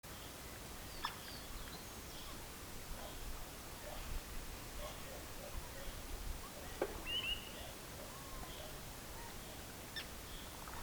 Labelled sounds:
Terek Sandpiper (Xenus cinereus)
- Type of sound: call
- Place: Vorotynsky District, Nizhny Novgorod Oblast, Russian Federation
- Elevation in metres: 60
- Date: 2018-05-12 08:30